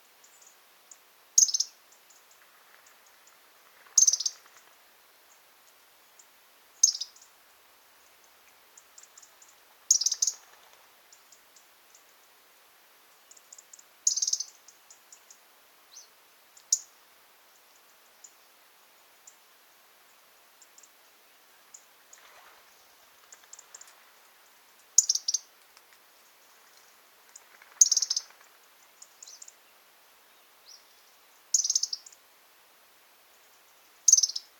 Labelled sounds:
European Robin (Erithacus rubecula)
- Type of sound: call